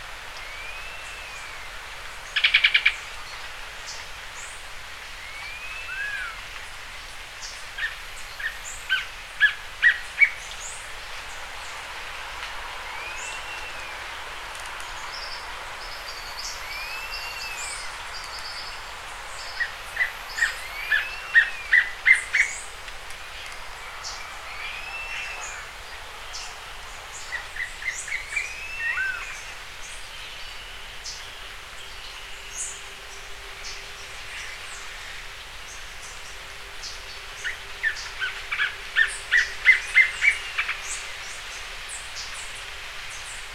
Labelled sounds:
Black Antbird (Cercomacroides serva)
- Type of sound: call
- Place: Archidona area, Napo, Ecuador
- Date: 2006-02-19 14:00
- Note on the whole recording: ID certainty 100%. (Archiv. tape 193 side B track 13 seq. C)